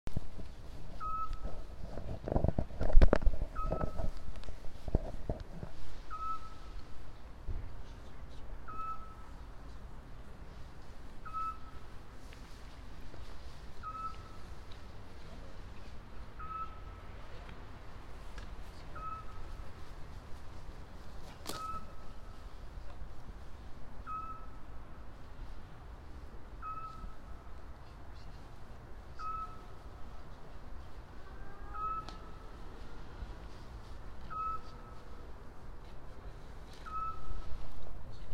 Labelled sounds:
Eurasian Scops Owl (Otus scops)
- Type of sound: song
- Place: Rijswijk, Rijswijk, Zuid-Holland, Netherlands
- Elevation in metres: 0
- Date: 2021-05-27 22:37
- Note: Not modified. Eurasian Scops Owl is a vagrant in the Netherlands; this was the 15th record for the country and the 5th for Zuid-Holland province